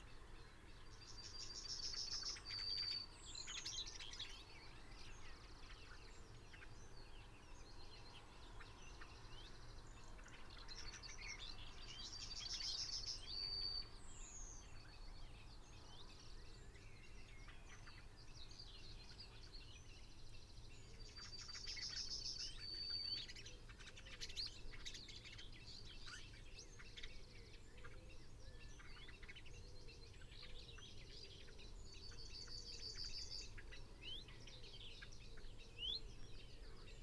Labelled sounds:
Common Chiffchaff (Phylloscopus collybita)
- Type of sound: song